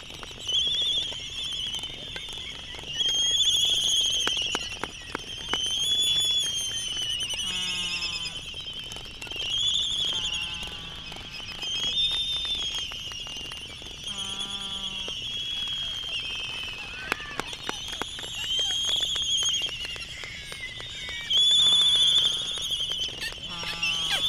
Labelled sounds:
Laysan Albatross (Phoebastria immutabilis)